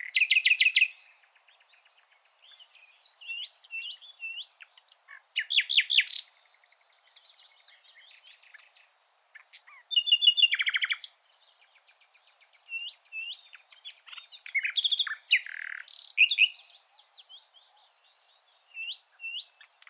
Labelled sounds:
Common Nightingale (Luscinia megarhynchos)
- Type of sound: song